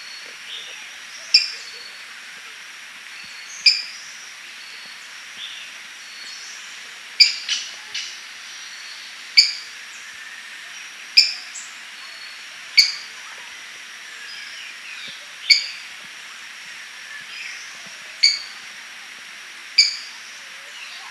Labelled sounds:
White-bellied Tody-Tyrant (Hemitriccus griseipectus)